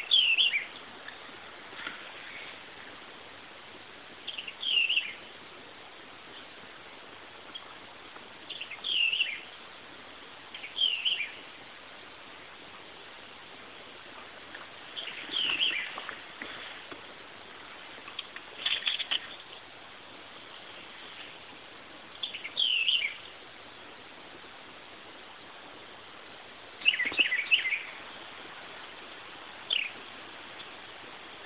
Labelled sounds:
White-eyed Vireo (Vireo griseus)
- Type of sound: song